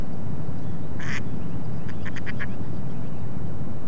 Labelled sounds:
Mallard (Anas platyrhynchos)
- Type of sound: flight call
- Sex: female
- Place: Tacumshane, Wexford, County Wexford, Ireland
- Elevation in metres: 0
- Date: 2022-03-21 07:30